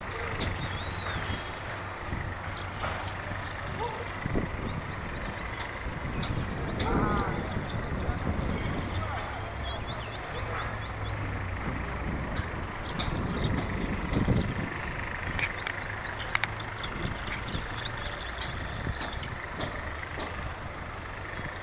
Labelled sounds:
Blue-and-white Swallow (Pygochelidon cyanoleuca)
- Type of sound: call, song
- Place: Cardenal Quintero, Mérida, Venezuela
- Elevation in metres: 2000
- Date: 2011-03-09 08:00